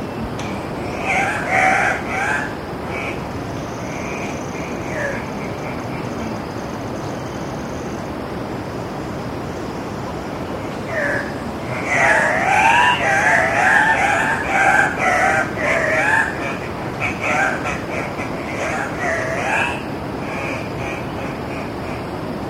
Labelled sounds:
Andean Cock-of-the-rock (Rupicola peruvianus)
- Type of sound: calling at lek